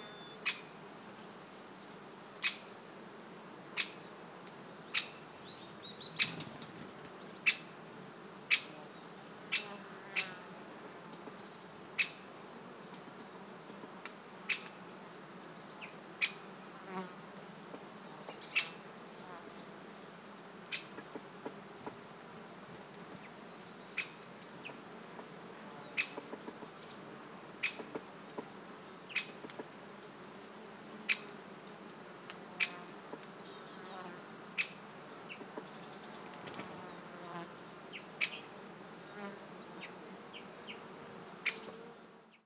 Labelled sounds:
Great Spotted Woodpecker (Dendrocopos major)
- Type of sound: call